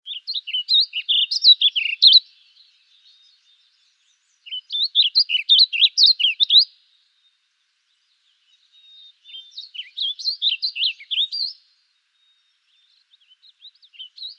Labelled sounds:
Warbling Vireo (Vireo gilvus)
- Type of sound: song
- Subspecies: brewsteri
- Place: Kingston Canyon, Toiyabe Range, Nevada, United States
- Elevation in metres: 2100
- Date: 2018-06-07 05:27